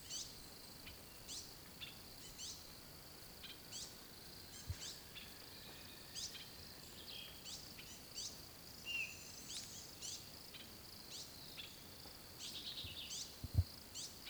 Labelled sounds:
Golden-rumped Euphonia (Chlorophonia cyanocephala)
- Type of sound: call